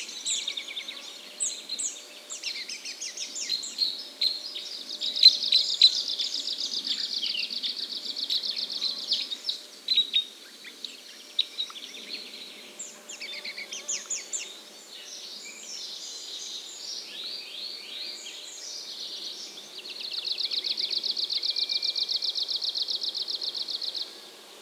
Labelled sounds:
Arctic Warbler (Phylloscopus borealis)
- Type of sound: song